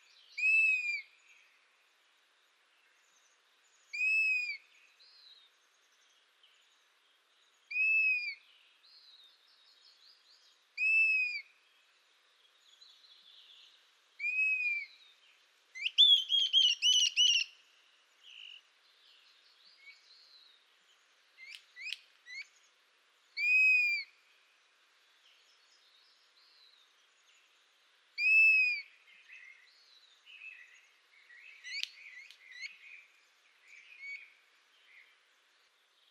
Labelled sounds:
Dusky-capped Flycatcher (Myiarchus tuberculifer)
- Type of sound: call